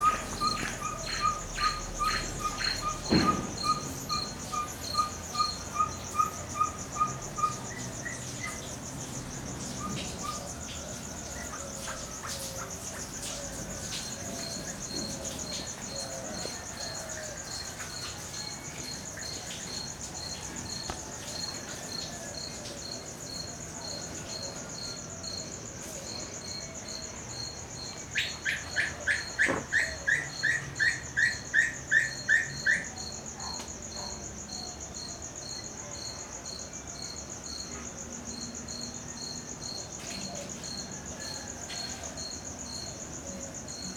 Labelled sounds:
Ferruginous Pygmy Owl (Glaucidium brasilianum)
- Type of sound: song
- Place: Usulutan, Usulutan, El Salvador
- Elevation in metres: 110
- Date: 2017-01-07 05:00
- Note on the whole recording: Seguramente dos individuos vocalizando